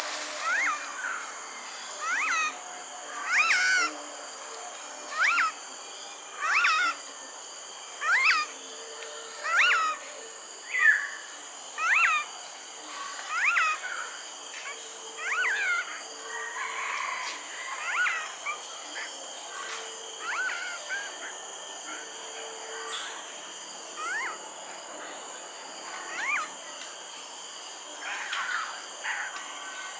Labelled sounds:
White-crested Laughingthrush (Garrulax leucolophus)
- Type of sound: call
- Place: Bukit Batok Nature Park, Singapore
- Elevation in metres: 50
- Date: 2019-06-29 08:00